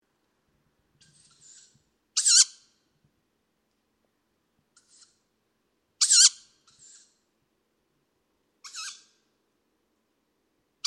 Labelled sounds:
Tawny Owl (Strix aluco)
- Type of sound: begging call
- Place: Bialowieza, Poland
- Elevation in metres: 170
- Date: 2012-05-30 00:00